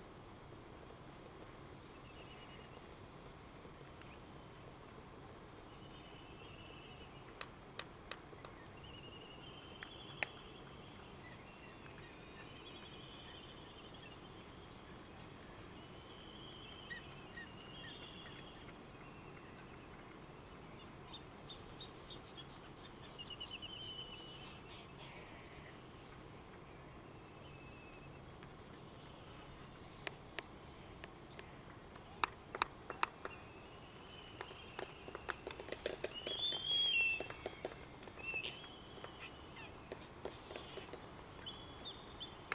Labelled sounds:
Laysan Albatross (Phoebastria immutabilis)